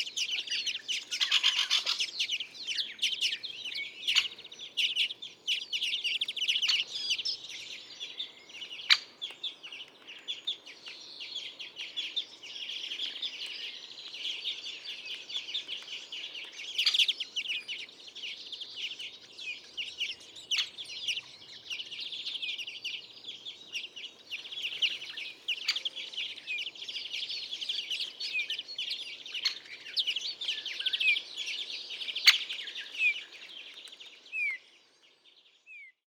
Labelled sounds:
European Greenfinch (Chloris chloris)
- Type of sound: begging call